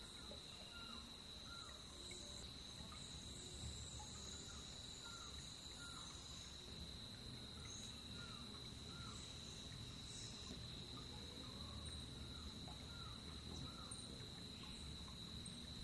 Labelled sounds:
Masked Trogon (Trogon personatus)
- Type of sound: song
- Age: adult
- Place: La Cumbre, Valle del Cauca, Colombia
- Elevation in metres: 2000
- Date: 2023-06-07 06:30